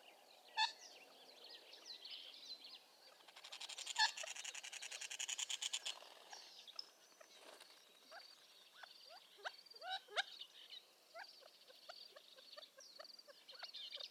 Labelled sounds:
Gambel's Quail (Callipepla gambelii)